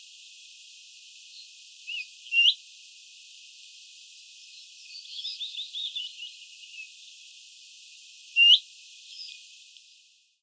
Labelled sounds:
Willow Warbler (Phylloscopus trochilus)
- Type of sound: call